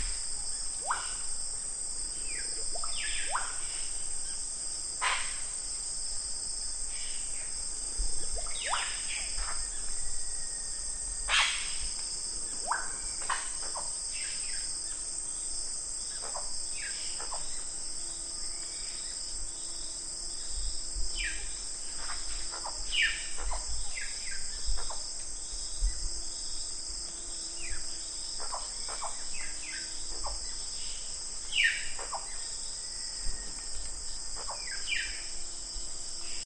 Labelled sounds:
Casqued Oropendola (Cacicus oseryi)